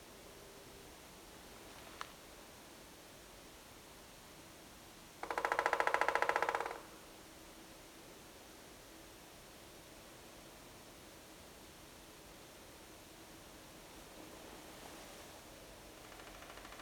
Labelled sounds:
Eurasian Three-toed Woodpecker (Picoides tridactylus)
- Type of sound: drumming